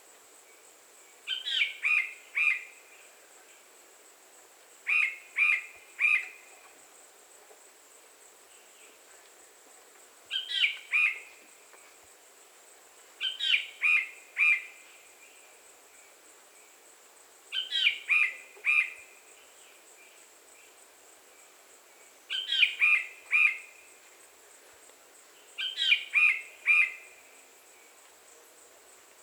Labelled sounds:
Fork-tailed Drongo (Dicrurus adsimilis)
- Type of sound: song
- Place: Gede (near Watamu), Malindi, Kilifi County, Kenya
- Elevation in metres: 10
- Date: 2022-04-22 04:00